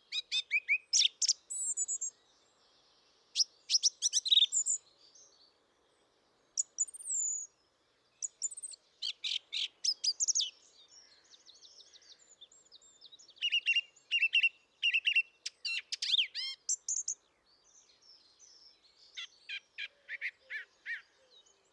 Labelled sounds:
Song Thrush (Turdus philomelos)